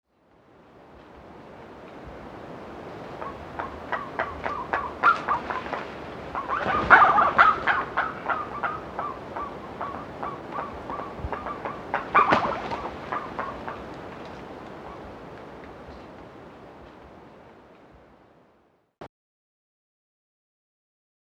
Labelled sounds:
Andean Guan (Penelope montagnii)
- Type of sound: call
- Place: Pico Humbolt trail, Parque Nacional Sierra Nevada, Merida, Venezuela
- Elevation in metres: 2700